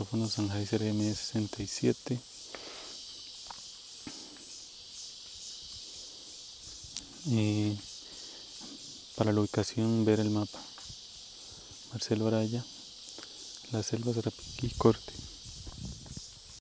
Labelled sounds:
Long-billed Hermit (Phaethornis longirostris)
- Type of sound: song